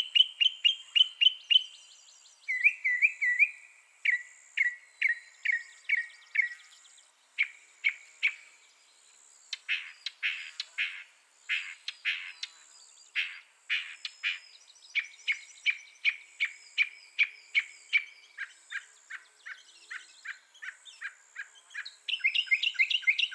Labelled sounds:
Northern Mockingbird (Mimus polyglottos)
- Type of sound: song